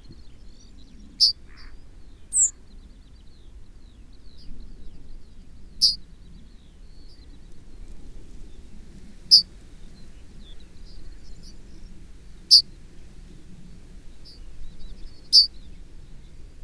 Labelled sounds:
Yellowhammer (Emberiza citrinella)
- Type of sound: call